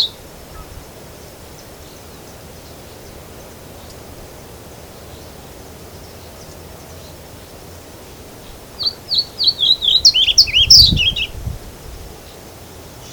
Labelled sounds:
Southern Yellowthroat (Geothlypis velata)
- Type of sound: song